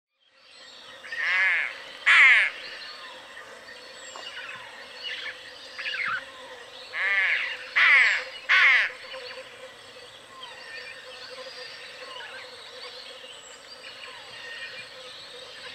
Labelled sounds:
Broad-billed Roller (Eurystomus glaucurus)
- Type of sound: call
- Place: Mahango Game reserve, Namibia
- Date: 2016-11-19 9:00